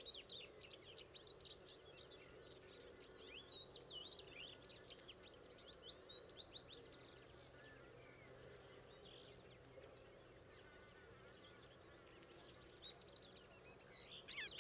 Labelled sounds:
Great Spotted Cuckoo (Clamator glandarius)